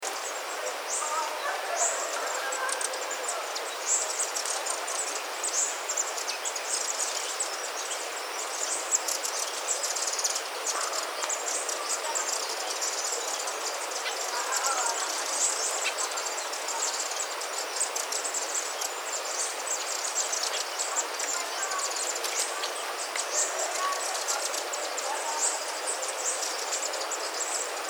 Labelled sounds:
Pygmy Bushtit (Aegithalos exilis)
- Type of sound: call
- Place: Java, Cibodas NP, between the waterfall and Botanic Gardens, Indonesia
- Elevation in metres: 1350
- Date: 2012-11-06 12:13